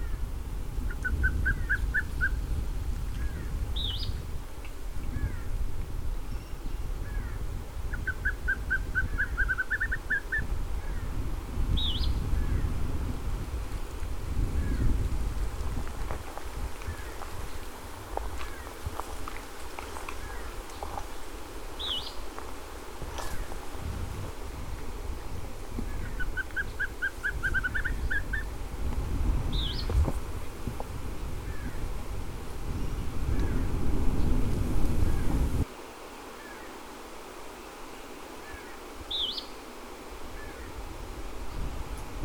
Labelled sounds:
Wing-barred Piprites (Piprites chloris)
- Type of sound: song